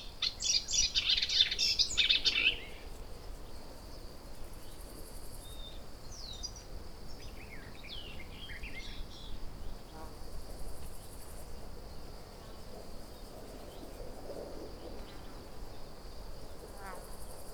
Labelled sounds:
Melodious Warbler (Hippolais polyglotta)
- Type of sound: song